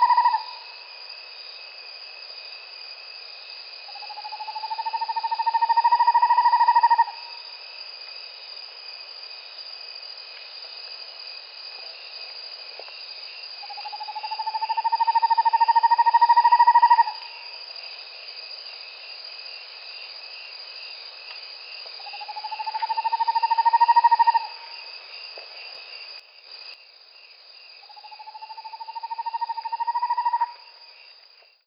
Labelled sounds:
Buff-fronted Owl (Aegolius harrisii)
- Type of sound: song